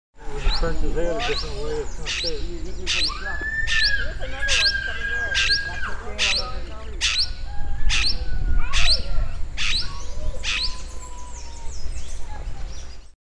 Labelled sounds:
Blue-headed Parrot (Pionus menstruus)
- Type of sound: flight call
- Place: Mount Lecroix, Blanchisseuse Road., Trinidad & Tobago
- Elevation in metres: 190
- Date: 2019-02-19 15:30
- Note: Flight calls from a small group flying over a village in foothills